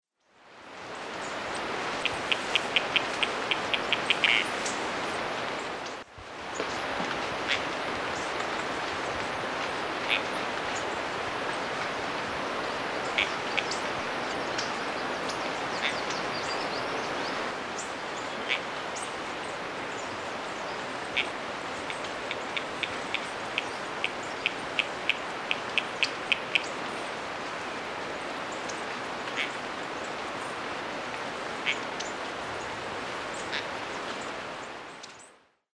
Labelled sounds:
Red-crested Cotinga (Ampelion rubrocristatus)
- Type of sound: call, song
- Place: Pichincha: Yanacocha, Volcán Pichincha, Ecuador
- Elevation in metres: 3500